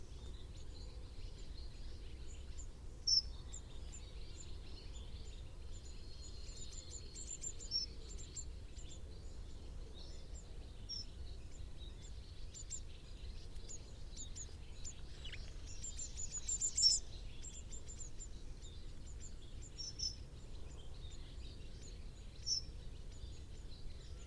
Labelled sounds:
Dunnock (Prunella modularis)
- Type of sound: call
- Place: Ryedale District (near West Heslerton), North Yorkshire, England, United Kingdom
- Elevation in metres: 170
- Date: 2017-08-02 07:26